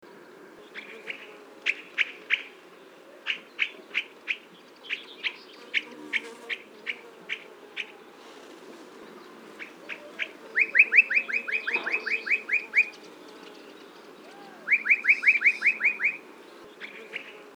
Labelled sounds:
Eastern Rock Nuthatch (Sitta tephronota)
- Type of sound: call, song
- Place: Yeşilce, Şehitkamil, Gaziantep, Turkey
- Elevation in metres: 1100
- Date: 2000-05-06 09:00